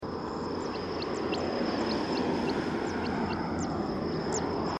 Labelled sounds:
Harlequin Quail (Coturnix delegorguei)
- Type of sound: song
- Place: Jazan - Route 55 Pivot Fields, Saudi Arabia
- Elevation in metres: 30
- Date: 2022-08-20 06:30